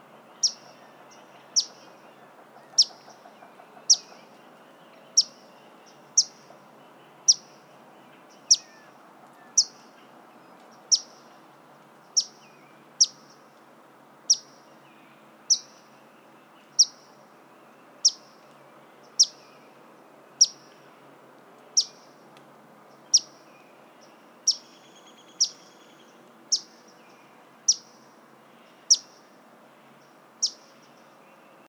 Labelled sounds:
Swamp Sparrow (Melospiza georgiana)
- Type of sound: call